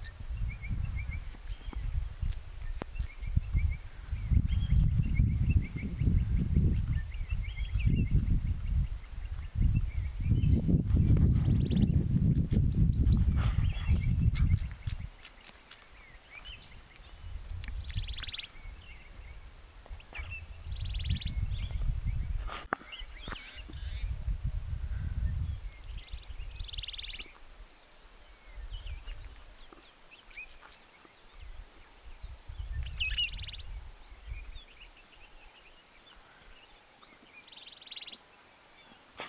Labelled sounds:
Bokmakierie (Telophorus zeylonus)
- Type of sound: call